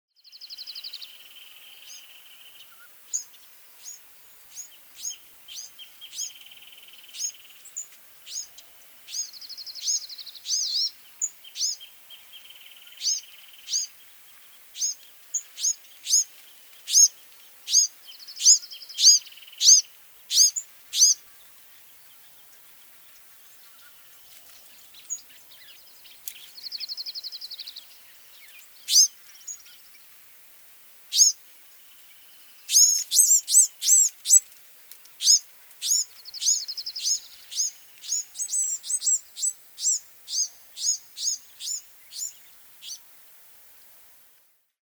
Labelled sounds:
Bewick's Wren (Thryomanes bewickii)
- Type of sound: call
- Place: Otay Mountain, near Dulzura, San Diego County, California, United States
- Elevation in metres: 1000
- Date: 2020-04-22 08:00